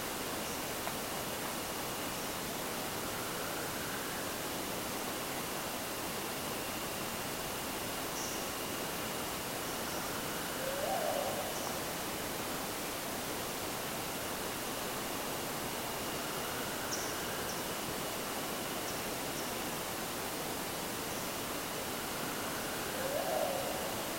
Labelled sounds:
African Wood Owl (Strix woodfordii)
- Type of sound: call